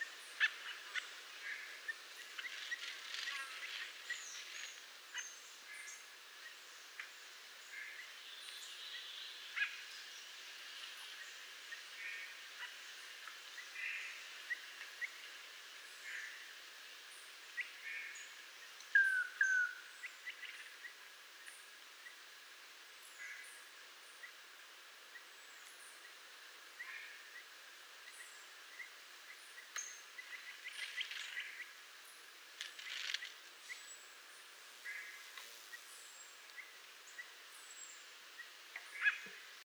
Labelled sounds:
Blue-crowned Chlorophonia (Chlorophonia occipitalis)
- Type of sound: call